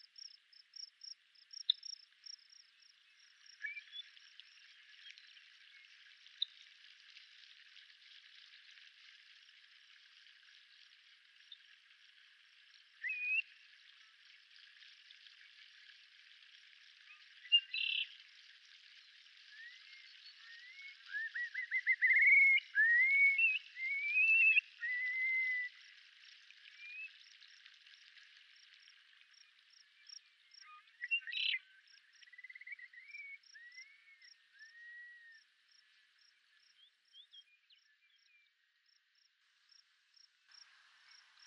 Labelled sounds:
Long-billed Curlew (Numenius americanus)
- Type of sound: song